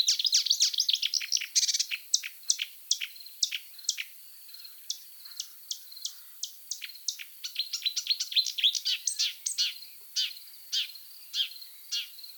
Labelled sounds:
Marsh Warbler (Acrocephalus palustris)
- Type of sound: song